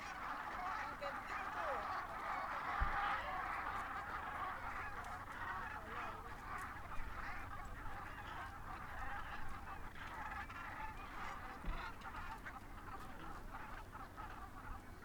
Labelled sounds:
Brant Goose (Branta bernicla)